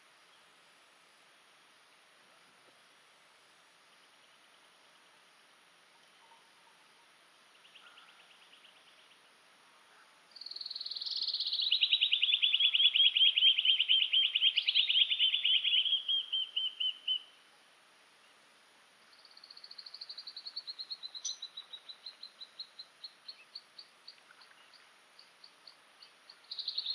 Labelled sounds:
Western Rock Nuthatch (Sitta neumayer)